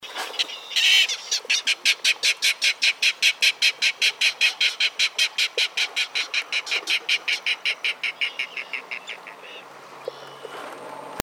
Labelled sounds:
Clapper Rail (Rallus crepitans)
- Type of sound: agressive 'chuff' series
- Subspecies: saturatus
- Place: E of Sabine River Bridge, Cameron Par., LA, United States
- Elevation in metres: 1
- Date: 2011-05-05 18:30